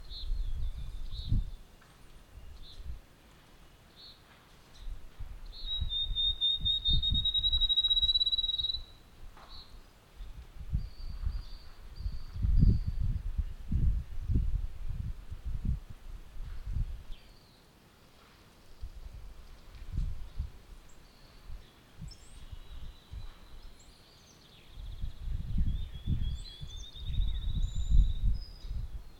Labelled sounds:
Field Sparrow (Spizella pusilla)
- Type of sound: song
- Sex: male
- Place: Marseilles Township (near Upper Sandusky), Wyandot County, Ohio, United States
- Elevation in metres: 280
- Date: 2021-04-04 11:30